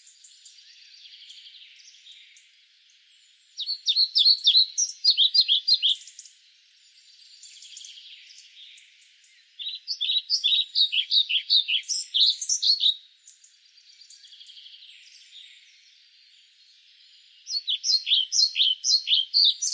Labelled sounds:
European Pied Flycatcher (Ficedula hypoleuca)
- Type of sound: song